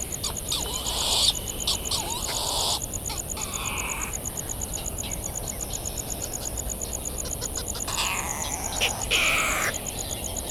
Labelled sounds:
Bonin Petrel (Pterodroma hypoleuca)